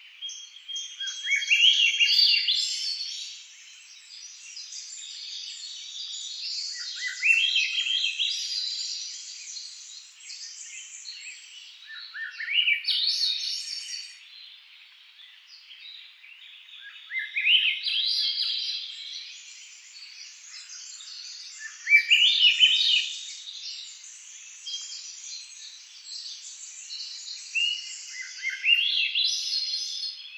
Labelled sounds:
Swainson's Thrush (Catharus ustulatus)
- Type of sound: song